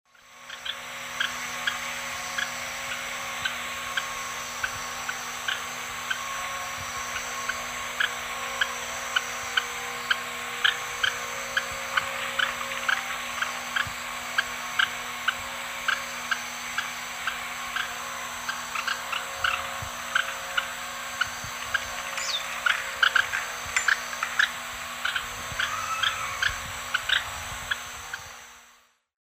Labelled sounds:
Dark-breasted Spinetail (Synallaxis albigularis)
- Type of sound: call
- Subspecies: rodolphei
- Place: Orellana: river island at Añangu, Ecuador
- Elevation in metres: 220
- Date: 1995-04-06